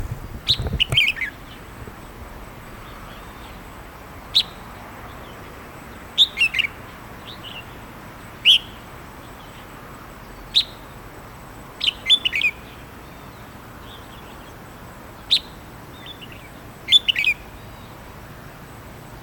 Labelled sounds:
Red-whiskered Bulbul (Pycnonotus jocosus)
- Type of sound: song
- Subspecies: jocosus
- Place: 武宣北部新江, Laibin, Guangxi, China
- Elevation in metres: 60
- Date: 2022-08-07 12:12